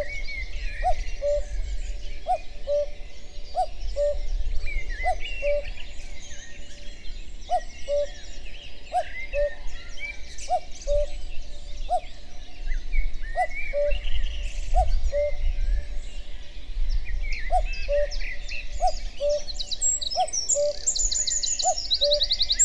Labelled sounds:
Common Cuckoo (Cuculus canorus)
- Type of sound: song